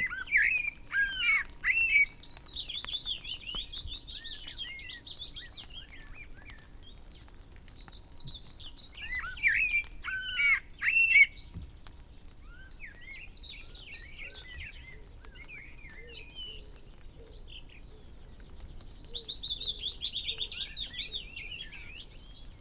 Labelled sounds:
Common Blackbird (Turdus merula)
- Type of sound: song